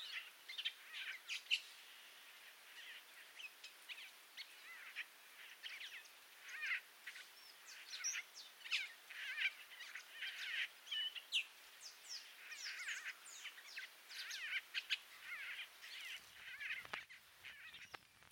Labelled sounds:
Greater Blue-eared Starling (Lamprotornis chalybaeus)